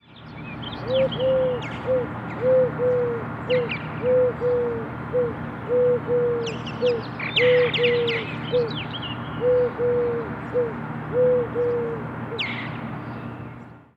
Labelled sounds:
Eurasian Collared Dove (Streptopelia decaocto)
- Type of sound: song
- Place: Dordt College Campus, Sioux, Iowa, United States
- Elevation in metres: 425
- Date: 2011-07-03 07:08
- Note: singing atop chapel building on college campus